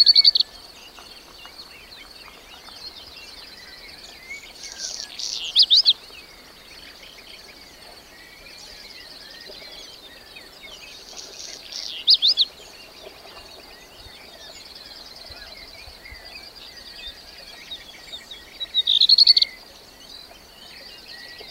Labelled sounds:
Black Redstart (Phoenicurus ochruros)
- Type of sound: song